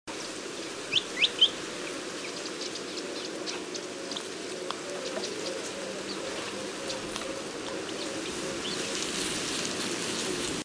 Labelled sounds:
Black-bellied Firefinch (Lagonosticta rara)
- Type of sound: call
- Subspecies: forbesi
- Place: coastal plains between Elmina and Komenda, Ghana
- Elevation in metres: 7
- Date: 2016-01-14 16:29
- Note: The pwit-pwit calls and some soft chattering of a flock, in all no more than six birds